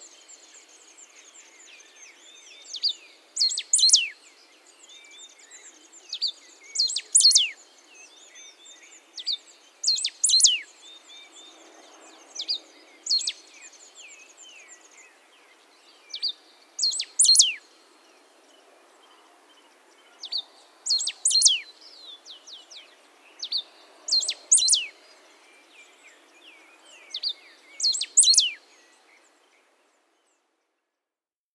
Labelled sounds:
Serra Finch (Embernagra longicauda)
- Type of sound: song